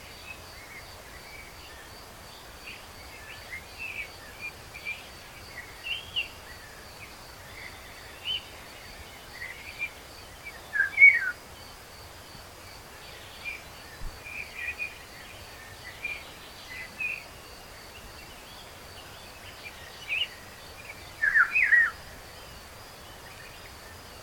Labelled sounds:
Eurasian Golden Oriole (Oriolus oriolus)
- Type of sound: song